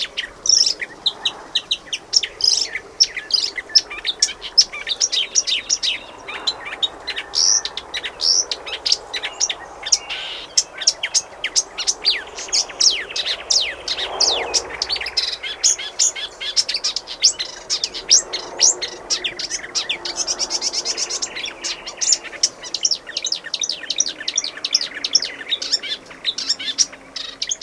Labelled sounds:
Marsh Warbler (Acrocephalus palustris)
- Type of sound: song